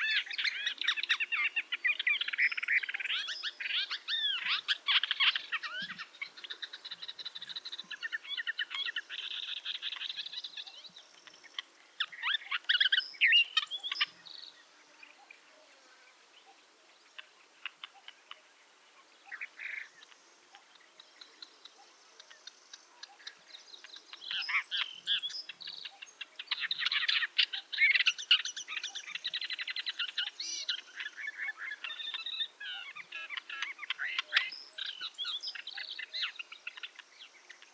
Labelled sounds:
Thick-billed Warbler (Arundinax aedon)
- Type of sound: song